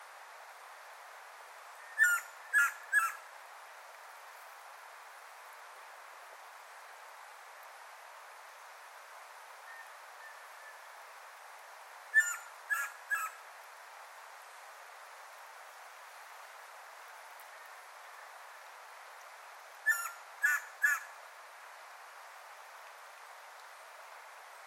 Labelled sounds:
Red-and-white Antpitta (Grallaria erythroleuca)
- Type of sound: song
- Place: near KM51, above Rocotal, Pilcopata Road, dpto. Cusco, Peru
- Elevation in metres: 2350
- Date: 2011-08-13 09:14
- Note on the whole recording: Natural song. Distance to mic. 6m. Another countersinging in background